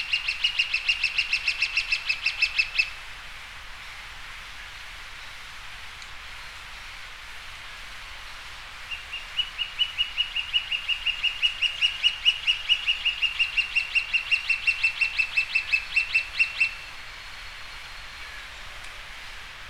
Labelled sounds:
Planalto Woodcreeper (Dendrocolaptes platyrostris)
- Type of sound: song